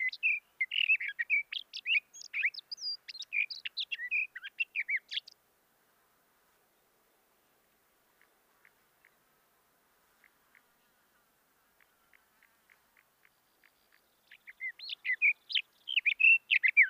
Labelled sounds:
Sage Thrasher (Oreoscoptes montanus)
- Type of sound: song